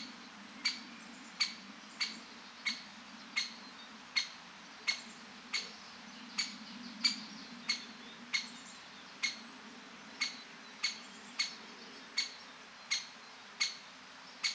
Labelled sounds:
Great Spotted Woodpecker (Dendrocopos major)
- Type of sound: call